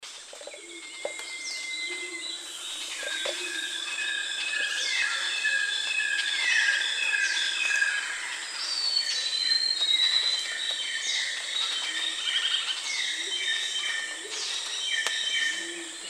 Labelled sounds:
Hooded Monarch (Symposiachrus manadensis)
- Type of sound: call
- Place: Kwatu Lodge (clearing location), Ketu River (Elevala River tributary), Western Province, Papua New Guinea
- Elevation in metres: 40
- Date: 2015-07-25 09:39
- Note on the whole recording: Three males interacting, best near the end of the cut